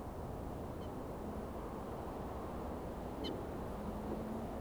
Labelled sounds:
Citril Finch (Carduelis citrinella)
- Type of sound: flight call
- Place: Arrondissement de Carpentras (near Beaumont-du-Ventoux), Vaucluse, Provence-Alpes-Côte d'Azur, France
- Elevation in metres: 850
- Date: 2023-03-04 11:30
- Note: Cri de contact en migration active, fringille sp